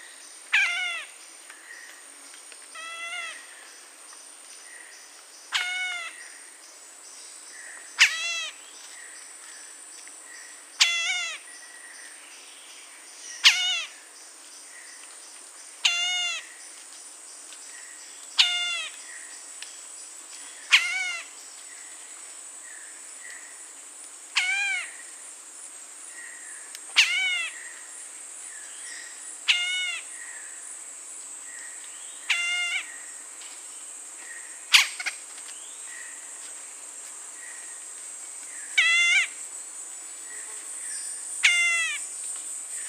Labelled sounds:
Amazonian Barred Woodcreeper (Dendrocolaptes certhia)
- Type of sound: call